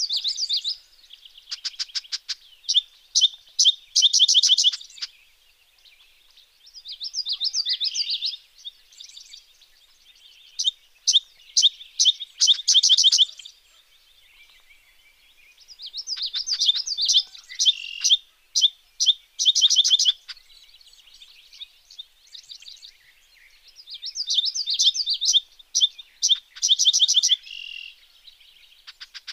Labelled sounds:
Dickcissel (Spiza americana)
- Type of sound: song